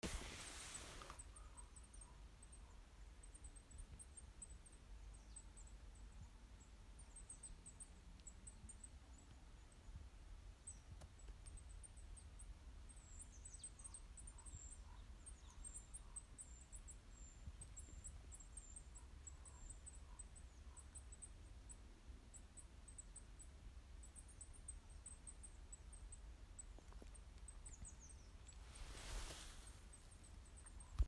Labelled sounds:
Goldcrest (Regulus regulus)
- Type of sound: call
- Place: Uppsala, Uppsala län, Sweden
- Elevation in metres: 30
- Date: 2019-11-02 08:30
- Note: Ca 12s kan man också höra trädkrypare locka. Rätt pedagogisk att ha både tillsammans